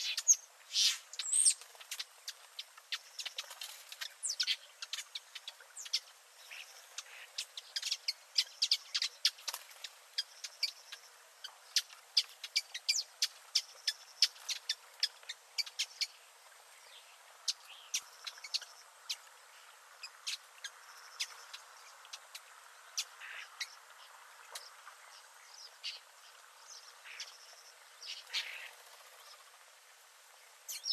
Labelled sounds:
Black-headed Weaver (Ploceus melanocephalus)